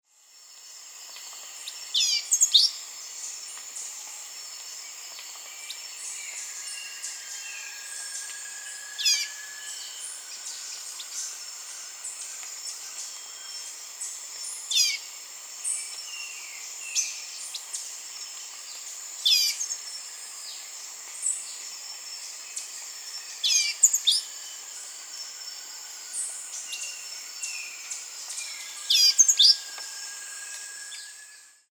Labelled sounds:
Orange-bellied Euphonia (Euphonia xanthogaster)
- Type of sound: call
- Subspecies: chocoensis
- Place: Esmeraldas: Playa de Oro, village and vicinity, Río Santiago, Ecuador
- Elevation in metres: 70
- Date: 1997-02-20